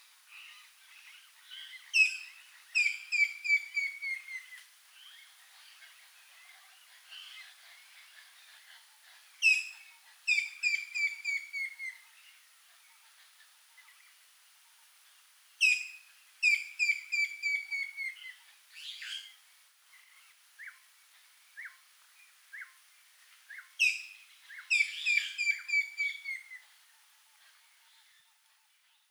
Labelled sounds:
Blue-breasted Kingfisher (Halcyon malimbica)
- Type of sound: song